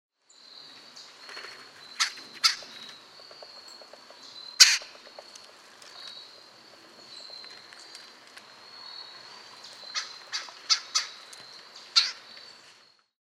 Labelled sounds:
Red-bellied Woodpecker (Melanerpes carolinus)
- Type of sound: call
- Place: South River (near Lyndhurst), Augusta County, Virginia, United States
- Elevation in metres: 500
- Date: 2017-10-19 13:00